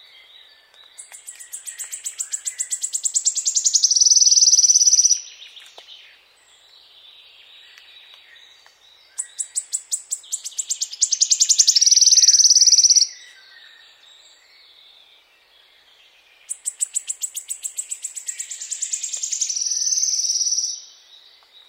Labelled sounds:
Wood Warbler (Phylloscopus sibilatrix)
- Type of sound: song